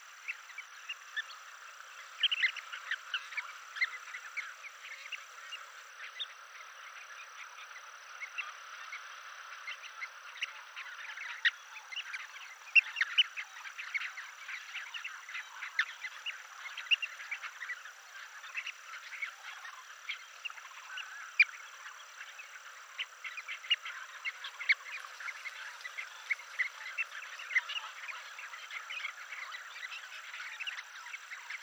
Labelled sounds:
Long-billed Dowitcher (Limnodromus scolopaceus)
- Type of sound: call
- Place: Viera Wetlands, Florida, United States
- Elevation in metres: 10
- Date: 2013-12-01 10:58
- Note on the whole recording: a feeding flock of a few dozen in a shallow fresh water sewage pond